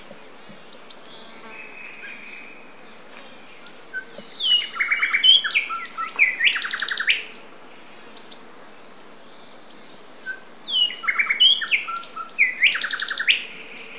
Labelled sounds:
Sinaloa Wren (Thryophilus sinaloa)
- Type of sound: song
- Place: Carretera 16--Km 196, Onavas, Sonora, Mexico
- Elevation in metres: 900
- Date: 2015-08-13 18:00